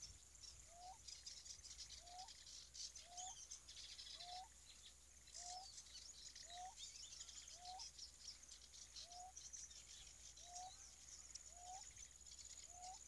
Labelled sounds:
Red-chested Flufftail (Sarothrura rufa)
- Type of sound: song